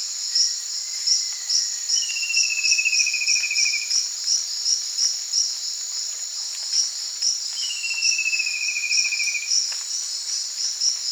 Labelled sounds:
Trilling Gnatwren (Ramphocaenus melanurus)
- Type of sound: song